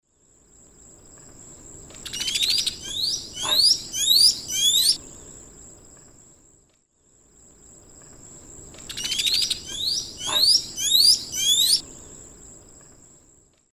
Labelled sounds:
Great-tailed Grackle (Quiscalus mexicanus)
- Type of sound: flight call
- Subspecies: peruvianus
- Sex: female
- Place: Manabí: Pedernales, Ecuador
- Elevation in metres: 30